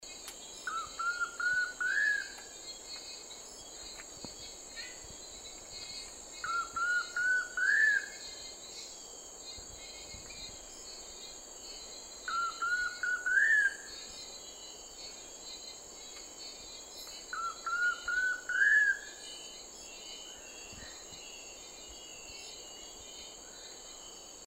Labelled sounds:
Choco Poorwill (Nyctiphrynus rosenbergi)
- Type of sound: song
- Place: Playa de Oro, Esmeraldas, Ecuador
- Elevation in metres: 60
- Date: 2008-11-24 17:54
- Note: Another individual can be heard giving a shorter call in the background at the end of the cut; score for song. Filtered to lessen ambient insect noise